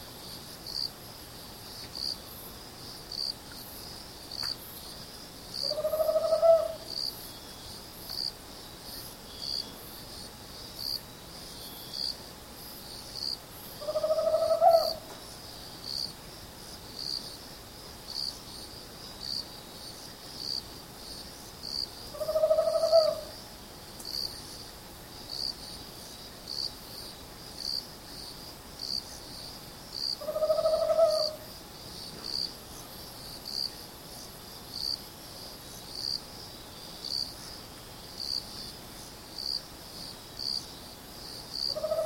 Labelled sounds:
Tropical Screech Owl (Megascops choliba)
- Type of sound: song